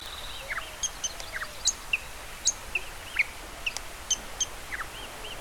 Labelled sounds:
Ocellated Thrasher (Toxostoma ocellatum)
- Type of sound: song
- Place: Teotitlan, Oaxaca 1500 -, Mexico
- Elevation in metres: 1600
- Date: 2001-03-12 09:00